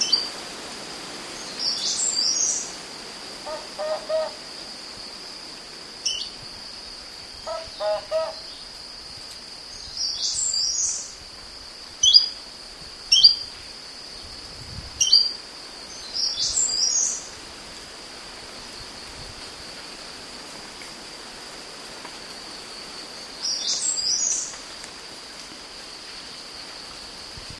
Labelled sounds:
Timor Leaf Warbler (Phylloscopus presbytes)
- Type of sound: song